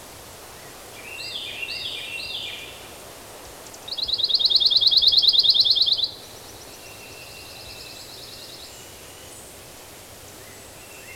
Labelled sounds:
Pine Warbler (Setophaga pinus)
- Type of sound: song